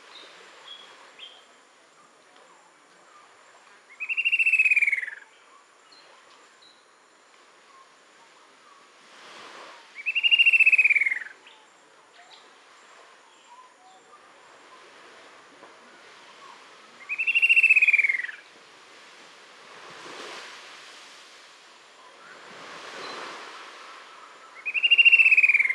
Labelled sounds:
Yellow-billed Kingfisher (Syma torotoro)
- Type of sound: call